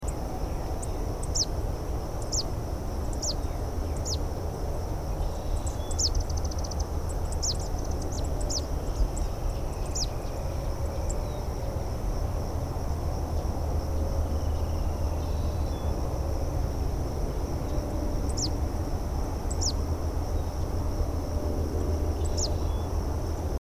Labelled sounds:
Grassland Yellow Finch (Sicalis luteola)
- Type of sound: call
- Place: Minatitlan, refineria de SAnta Alejandrina, Veracruz, Mexico
- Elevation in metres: 40
- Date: 2013-03-27 08:00
- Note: a male calling front of me, perched on a small dry twig